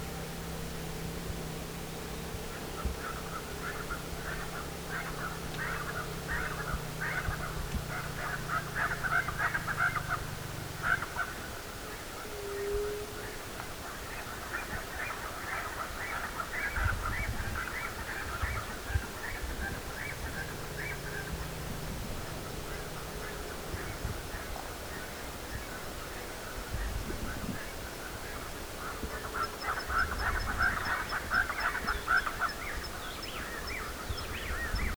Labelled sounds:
East Brazilian Chachalaca (Ortalis araucuan)
- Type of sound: song